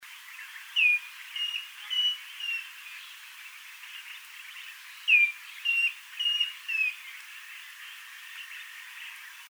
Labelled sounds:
Blue-breasted Kingfisher (Halcyon malimbica)
- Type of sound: song
- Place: Coagri, Quinhámel, Biombo, Guinea-Bissau
- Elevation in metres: 10
- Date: 2019-03-10 06:30